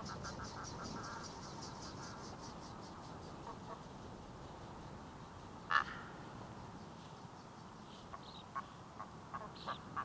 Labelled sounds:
Red-throated Loon (Gavia stellata)